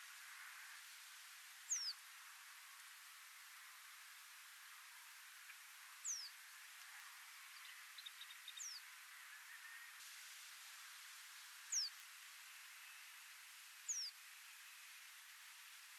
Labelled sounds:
Common Reed Bunting (Emberiza schoeniclus)
- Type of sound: alarm call
- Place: Réthoville, Manche, Normandie, France
- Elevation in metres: 0
- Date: 2018-11-12 17:00
- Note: High pass filter : 1.7khz. Shortened intervals between vocalizations